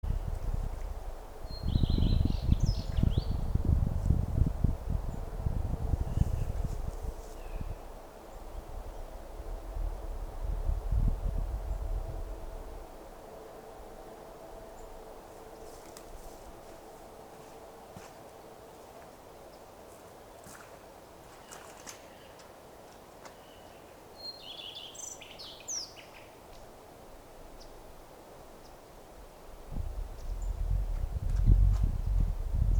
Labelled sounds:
Common Redstart (Phoenicurus phoenicurus)
- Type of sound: song
- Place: Surgutsky District, Khanty-Mansiyskiy avtonomnyy okrug, Russian Federation
- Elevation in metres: 60
- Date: 2018-05-29 03:30